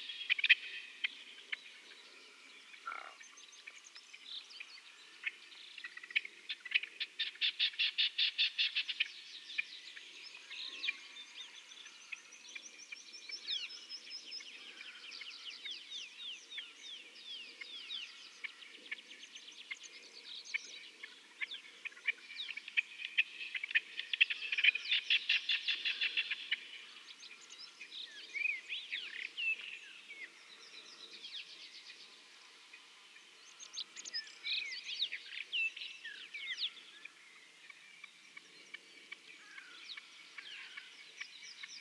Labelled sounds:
Rock Partridge (Alectoris graeca)
- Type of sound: song